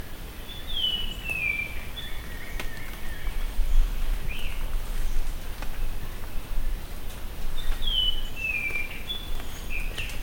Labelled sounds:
Abyssinian Ground Thrush (Geokichla piaggiae)
- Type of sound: subsong
- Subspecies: kilimensis
- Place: Castle Lodge Mount Kenya, Kenya
- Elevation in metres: 2100
- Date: 2023-04-03 11:30